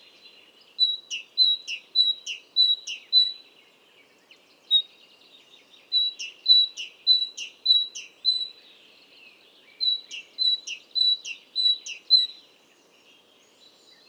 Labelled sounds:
Great Tit (Parus major)
- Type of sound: song
- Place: Valle del Liebana, Spain
- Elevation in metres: 800
- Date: 2024-03-12 10:30